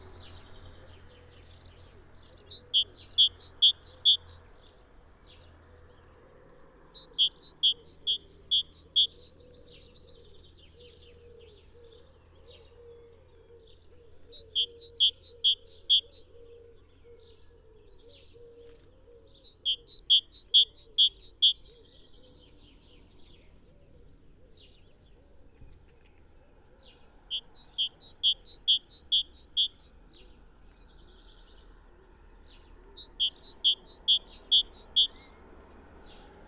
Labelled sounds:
Great Tit (Parus major)
- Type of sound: song
- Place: Ryedale District (near Helperthorpe), North Yorkshire, England, United Kingdom
- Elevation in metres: 80
- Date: 2017-04-10 06:03